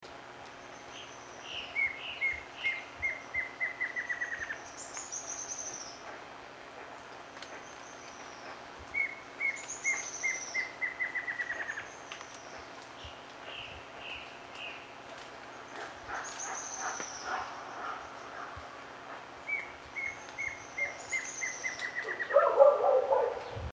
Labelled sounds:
Plain Antvireo (Dysithamnus mentalis)
- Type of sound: song
- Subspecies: mentalis
- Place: São José dos Campos, São Paulo, Brazil
- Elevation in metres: 750
- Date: 2020-06-02 07:00